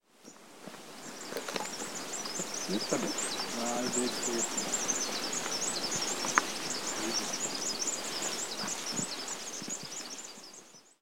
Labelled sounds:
Regal Sunbird (Cinnyris regius)
- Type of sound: song
- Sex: male
- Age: adult
- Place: Mgahinga National Park, Kisoro, Uganda
- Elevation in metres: 2400
- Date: 2018-08-07 09:24